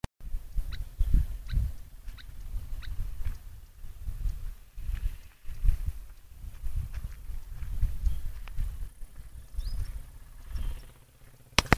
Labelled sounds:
Sirkeer Malkoha (Taccocua leschenaultii)
- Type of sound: call
- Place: saldi pond amreli, India
- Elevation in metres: 110
- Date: 2014-04-14 11:30